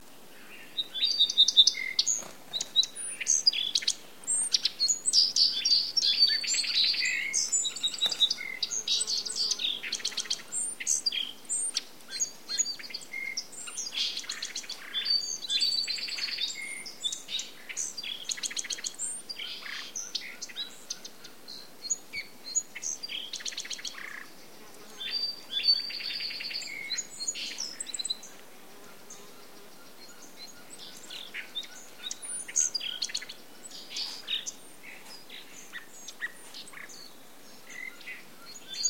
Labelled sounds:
Song Sparrow (Melospiza melodia)
- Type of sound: song
- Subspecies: fallax
- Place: Bill Williams River NWR, Arizona, United States
- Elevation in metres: 150
- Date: 2013-02-01 10:15
- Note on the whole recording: One male singing a quiet, nearly continuous, babbling series of song phrases while displaying to a female--holding wings out and quivering wings and tail. Other males continue to sing in the background. Continuation of XC121279